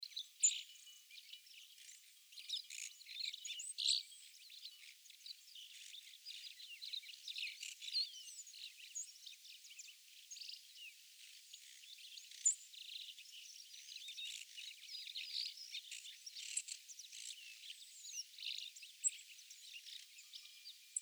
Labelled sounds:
Chipping Sparrow (Spizella passerina)
- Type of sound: call
- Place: near San Jose del Rancho, Baja Sur, Mexico
- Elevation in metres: 800
- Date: 2019-02-21 14:34
- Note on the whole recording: small wintering flock, some moving to another spot, giving scattered high seeps in flight, while Lark Sparrows are singing